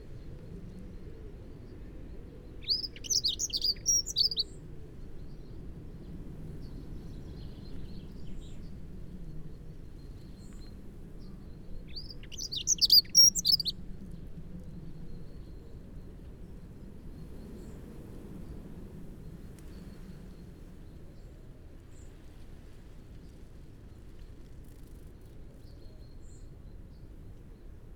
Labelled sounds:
Dunnock (Prunella modularis)
- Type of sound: song
- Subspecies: modularis
- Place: Ryedale District, (near Helperthorpe), North Yorkshire, England, United Kingdom
- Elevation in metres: 80
- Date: 2019-03-14 05:24